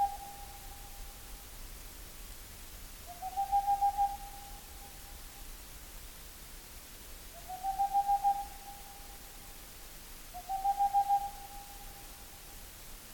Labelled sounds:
Boreal Owl (Aegolius funereus)
- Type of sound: song